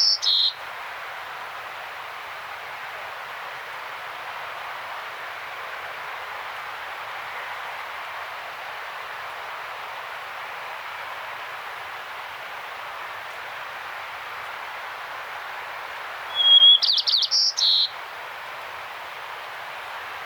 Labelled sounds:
White-crowned Sparrow (Zonotrichia leucophrys)
- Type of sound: song